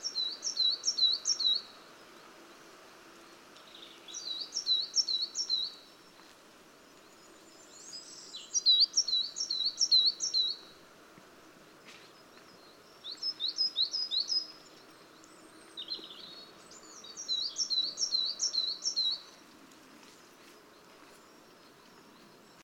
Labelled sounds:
Coal Tit (Periparus ater)
- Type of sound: song